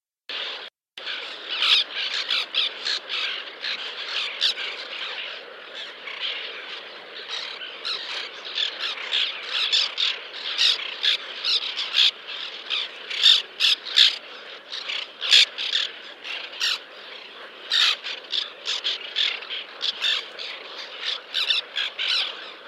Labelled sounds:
White-winged Tern (Chlidonias leucopterus)
- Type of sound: flight call
- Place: Biebrza Marshes, Poland
- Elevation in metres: 110
- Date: 2011-05-14 10:00
- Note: Big group above wet meadow